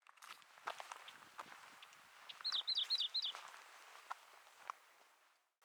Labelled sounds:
Sulphur-bellied Warbler (Phylloscopus griseolus)
- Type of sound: song
- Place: Zaamin Ultra (near Myk), Zaamin District, Jizzakh Region, Uzbekistan
- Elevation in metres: 2700
- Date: 2021-06-17 15:29